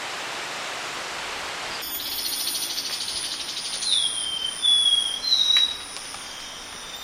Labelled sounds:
Grey-headed Babbler (Stachyris poliocephala)
- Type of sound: song
- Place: Meru Valley, Ipoh, Kinta, Perak, Malaysia
- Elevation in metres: 80
- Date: 2013-08-30 07:00